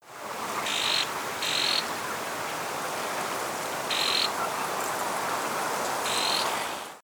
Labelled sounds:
Graceful Prinia (Prinia gracilis)
- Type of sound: call
- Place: Yumurtalık Lagünleri Milli Parkı (Halep çamı ormanı), Adana, Turkey
- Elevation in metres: 0
- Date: 2020-12-13 14:50
- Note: High-pass fitered (1000Hz, 6dB). d100 + clippy em272 stereo